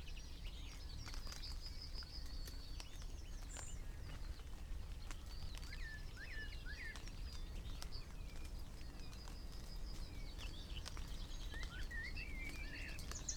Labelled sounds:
Willow Warbler (Phylloscopus trochilus)
- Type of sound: song